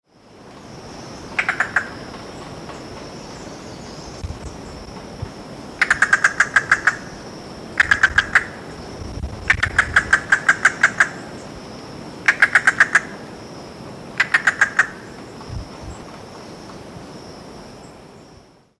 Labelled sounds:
Toucan Barbet (Semnornis ramphastinus)
- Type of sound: alarm
- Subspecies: ramphastinus
- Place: Carchi: Chilma, Ecuador
- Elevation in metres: 1960
- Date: 2002-03-07 13:50